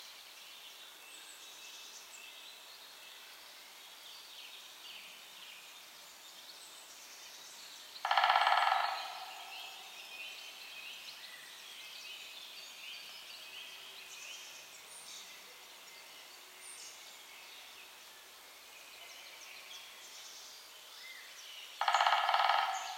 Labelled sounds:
Great Spotted Woodpecker (Dendrocopos major)
- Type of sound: drumming
- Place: Arrondissement de Montluçon (near Saint-Caprais), Allier, Auvergne-Rhône-Alpes, foret de Soulongis, France
- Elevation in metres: 320
- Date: 2022-06-05 16:00
- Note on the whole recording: Soundscape sent by Lucile Chaufour by email. Recorded with an iphone